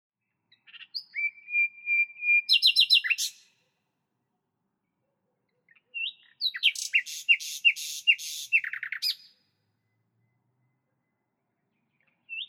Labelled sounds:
Common Nightingale (Luscinia megarhynchos)
- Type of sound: song
- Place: Židlochovice, Brno-Country District, South Moravian Region, Czech Republic
- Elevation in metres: 190
- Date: 2017-05-14 00:30